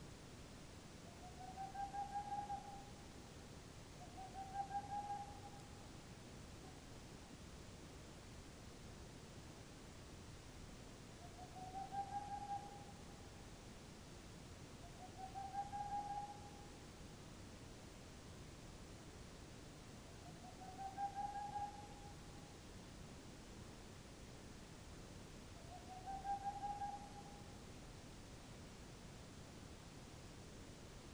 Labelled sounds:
Boreal Owl (Aegolius funereus)
- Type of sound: song